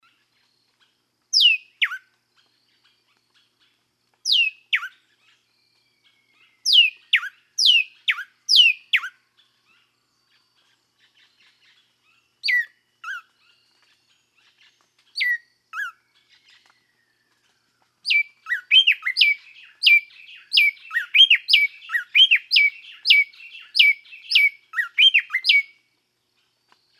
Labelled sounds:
Long-billed Wren (Cantorchilus longirostris)
- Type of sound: song
- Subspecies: longirostris
- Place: Ubatuba, SP. Folha Seca, Brazil
- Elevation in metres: 30
- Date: 2002-06-11 07:25
- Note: Humid forest on the foothills of the coastal escarpment. After playback